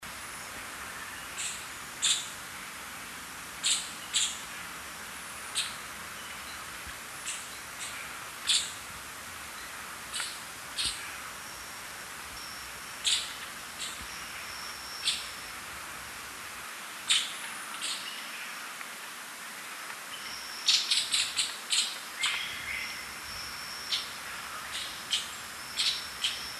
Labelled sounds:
Scalloped Antbird (Myrmoderus ruficauda)
- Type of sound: call
- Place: Estação Ecológica de Murici, Murici, Alagoas, Brazil
- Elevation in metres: 510
- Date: 2003-09-23 7:20
- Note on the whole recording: DCB 455-3